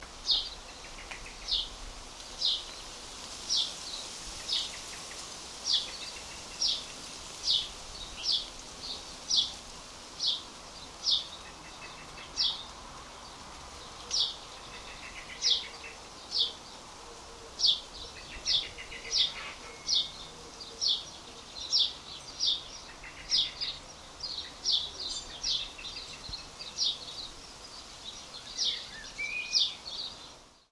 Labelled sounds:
House Sparrow (Passer domesticus)
- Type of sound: song
- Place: Poitiers, Vienne, Nouvelle-Aquitaine, France
- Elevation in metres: 110
- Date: 2018-05-20 12:00